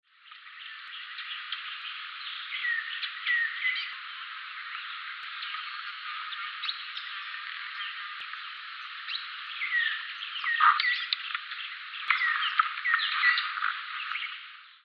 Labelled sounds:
African Emerald Cuckoo (Chrysococcyx cupreus)
- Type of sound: song
- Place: Gwassi Hills, Kenya
- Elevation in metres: 2150
- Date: 2015-10-28 11:50